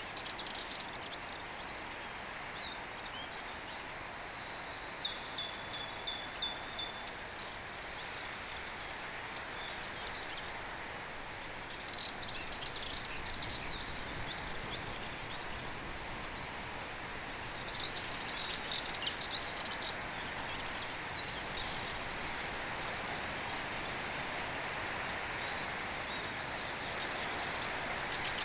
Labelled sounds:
Sardinian Warbler (Curruca melanocephala)